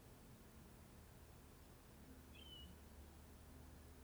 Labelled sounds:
European Golden Plover (Pluvialis apricaria)
- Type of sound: nocturnal flight call
- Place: Great Britain (near Ulverston), Cumbria, England, United Kingdom
- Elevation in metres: 20
- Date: 2021-01-15 00:37
- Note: Call over urban area